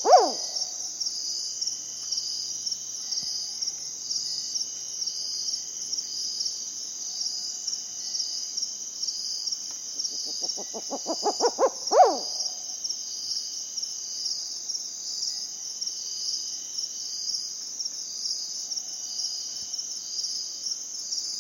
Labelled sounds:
Black-banded Owl (Strix huhula)
- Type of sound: song